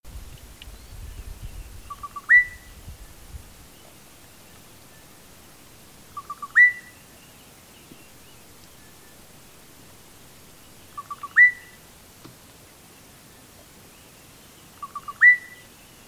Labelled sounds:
Bokmakierie (Telophorus zeylonus)
- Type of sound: call
- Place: Grahamstown, Western District, Eastern Cape, South Africa
- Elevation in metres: 600
- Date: 2016-01-09 08:30